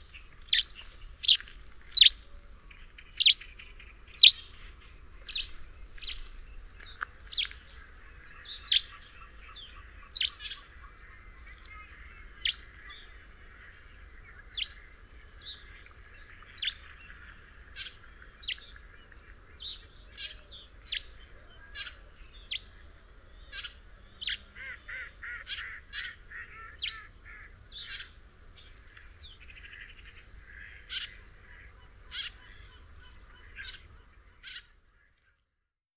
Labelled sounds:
Eurasian Tree Sparrow (Passer montanus)